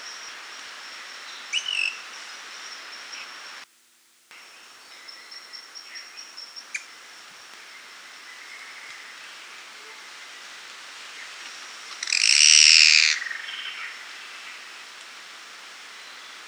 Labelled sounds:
Snethlage's Tody-Tyrant (Hemitriccus minor)